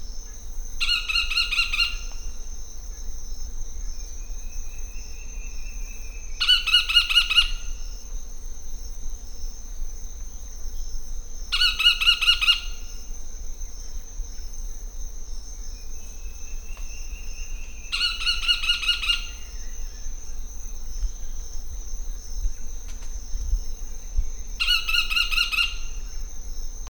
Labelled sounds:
White-eyed Foliage-gleaner (Automolus leucophthalmus)
- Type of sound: song